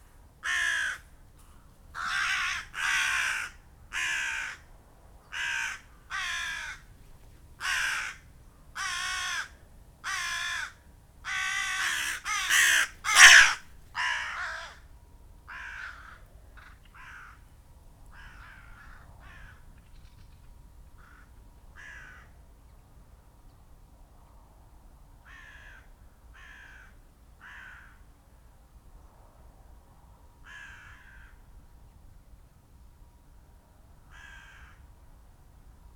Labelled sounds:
Carrion Crow (Corvus corone)